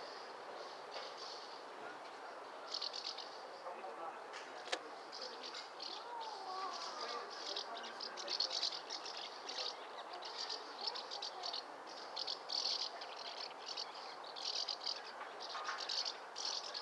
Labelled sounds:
Common House Martin (Delichon urbicum)
- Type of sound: flight call